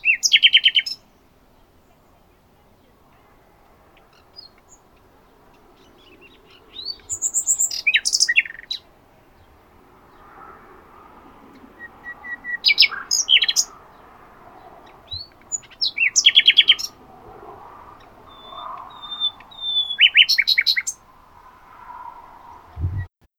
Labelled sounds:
Common Nightingale (Luscinia megarhynchos)
- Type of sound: song